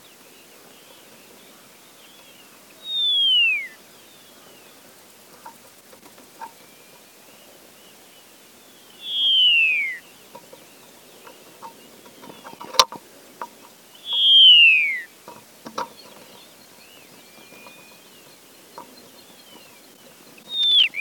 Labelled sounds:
Karoo Long-billed Lark (Certhilauda subcoronata)
- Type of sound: song
- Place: Neus se Berg, Kleinbegin, Groblershoop, Northern Cape, South Africa
- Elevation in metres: 950
- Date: 2018-01-25 08:30
- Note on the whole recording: Male displaying